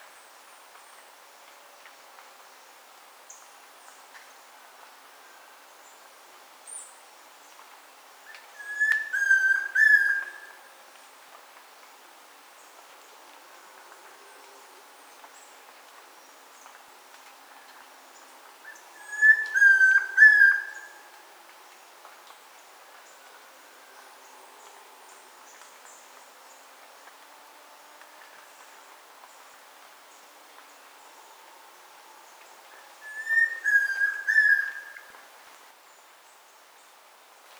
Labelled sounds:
Chestnut-crowned Antpitta (Grallaria ruficapilla)
- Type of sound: song